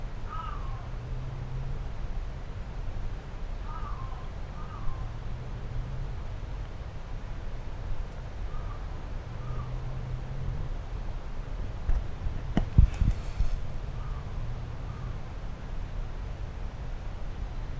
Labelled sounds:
Olive Ibis (Bostrychia olivacea)
- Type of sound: masl approx
- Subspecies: akeleyorum
- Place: Castle Lodge Mount Kenya, Kenya
- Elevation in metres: 2100
- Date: 2023-04-04 06:30